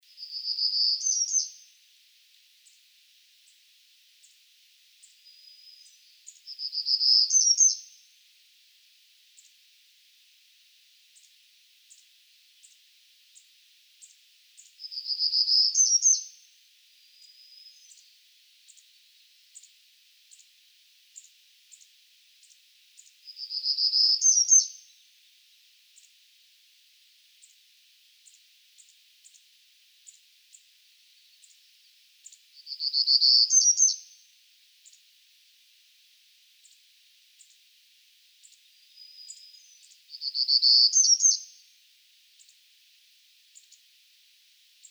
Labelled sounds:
Townsend's Warbler (Setophaga townsendi)
- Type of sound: song
- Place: Banff National Park, Division No. 15, Alberta, Canada
- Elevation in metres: 1400
- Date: 2014-06-10 05:38
- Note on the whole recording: Johnston Canyon; ID presumed; from canopy of tall conifers; species present in the area; Individual No 3 recorded today